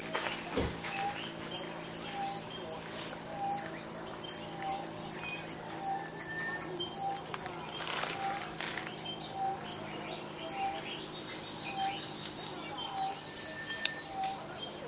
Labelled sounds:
Lowland Sooty Boubou (Laniarius leucorhynchus)
- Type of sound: song
- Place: Track E of Gyankobo, Twifo, Central., Ghana
- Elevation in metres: 140
- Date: 2017-11-25 06:35